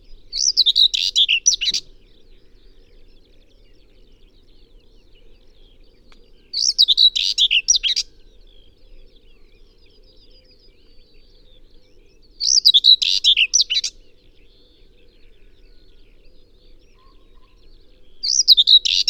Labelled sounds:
Common Whitethroat (Curruca communis)
- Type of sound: song